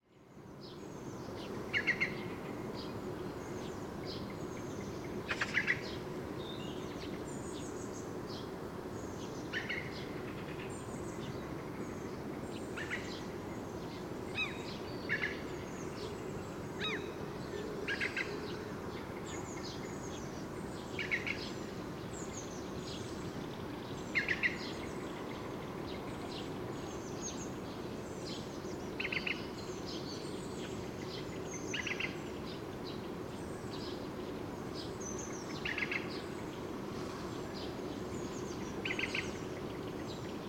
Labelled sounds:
European Green Woodpecker (Picus viridis)
- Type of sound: call
- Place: Lektorsstigen (near Stockholm), Stockholm Municipality, Stockholms län, Sweden
- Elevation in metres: 20
- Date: 2023-06-25 07:30